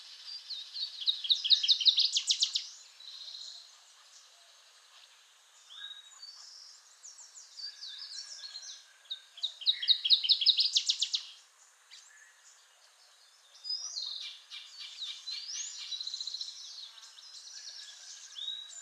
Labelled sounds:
Northern Waterthrush (Parkesia noveboracensis)